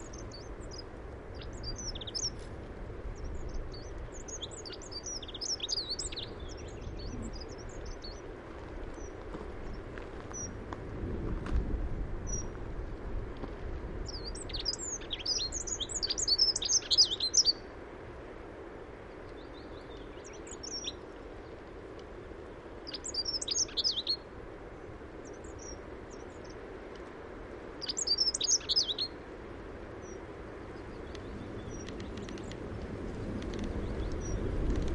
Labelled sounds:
Dunnock (Prunella modularis)